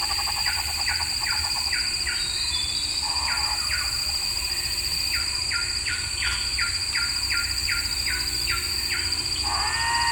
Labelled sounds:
Mountain Peacock-Pheasant (Polyplectron inopinatum)
- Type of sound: call